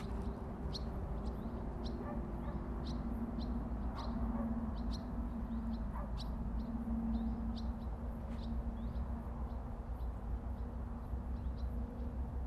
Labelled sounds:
Barn Swallow (Hirundo rustica)
- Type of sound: flight call
- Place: Mykolaiv, Mykolaivs'kyi district, Lviv Oblast, Ukraine
- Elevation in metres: 280
- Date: 2023-09-06 18:00